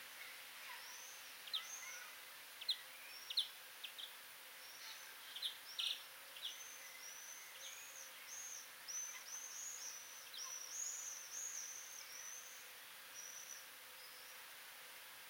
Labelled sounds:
Common Swift (Apus apus)
- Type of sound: flight call
- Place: Bodegraven, Bodegraven-Reeuwijk, Zuid-Holland, Netherlands
- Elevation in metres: 0
- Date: 2020-05-30 9:30